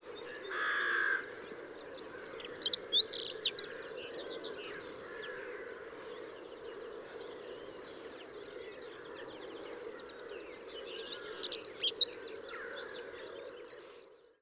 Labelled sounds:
Dunnock (Prunella modularis)
- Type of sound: song
- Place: Kelling Heath, Norfolk, United Kingdom
- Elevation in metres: 30
- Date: 2013-07-04 05:46